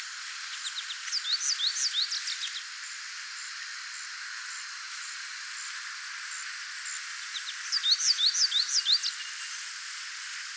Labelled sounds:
American Goldfinch (Spinus tristis)
- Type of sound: song
- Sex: male
- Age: adult
- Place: Ernest Oros Nature Preserve, Avenel, New Jersey, United States
- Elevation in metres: 0
- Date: 2021-07-31 08:00
- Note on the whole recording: Freshwater Swamp